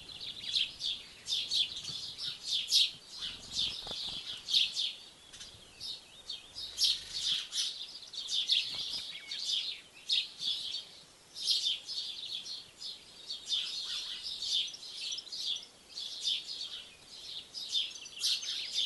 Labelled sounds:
House Sparrow (Passer domesticus)